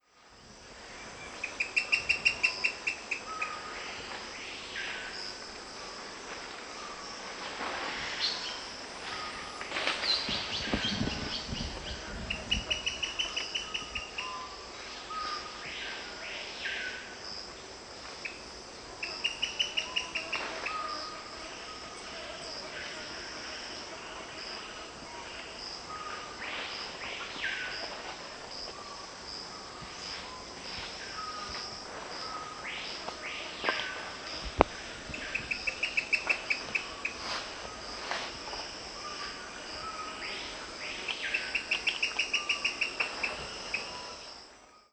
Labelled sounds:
Long-crested Pygmy Tyrant (Lophotriccus eulophotes)
- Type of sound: song
- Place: Madre de Dios, CICRA-Los Amigos Research Station, Peru
- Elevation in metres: 280
- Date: 2010-08-19 08:00
- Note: vine tangles near edge of lowland tropical forest; Field Number: JRS 020